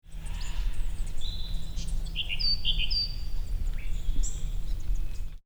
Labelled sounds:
Brown Thornbill (Acanthiza pusilla)
- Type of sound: call
- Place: Royal National Park, New South Wales, Australia
- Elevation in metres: 30
- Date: 2016-02-22 07:30